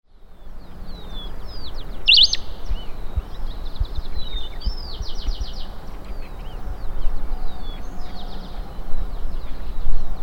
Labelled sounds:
Andean Tinamou (Nothoprocta pentlandii)
- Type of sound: song
- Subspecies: fulvescens
- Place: Mollebamba, Cusco, Peru
- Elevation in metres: 3300
- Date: 2009-02-15 18:20